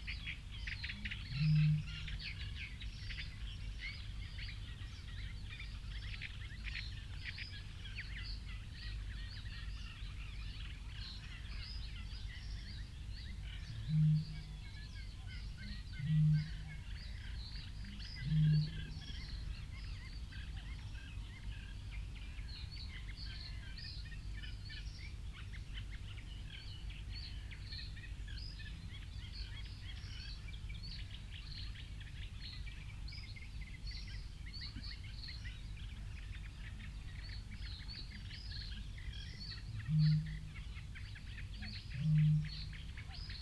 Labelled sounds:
Eurasian Bittern (Botaurus stellaris)
- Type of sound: song